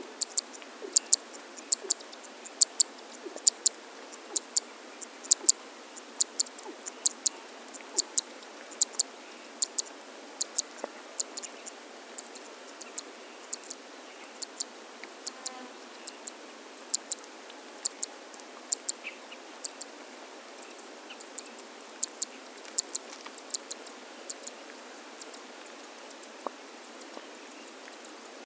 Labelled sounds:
Zitting Cisticola (Cisticola juncidis)